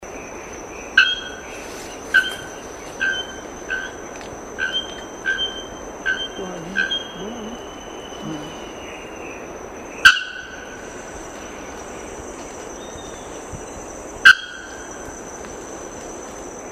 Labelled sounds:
Bare-throated Bellbird (Procnias nudicollis)
- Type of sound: call
- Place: Reserva Ecológica de Guapiaçu, RJ, Brazil
- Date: 2007-08-18 14:00